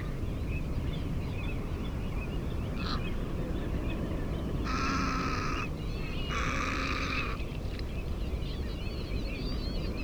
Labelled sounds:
Little Egret (Egretta garzetta)
- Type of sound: call
- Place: Tacumshin Lake (East End), County Wexford, Ireland
- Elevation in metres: 0
- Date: 2023-01-29 07:00
- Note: Three calls, last two argumentative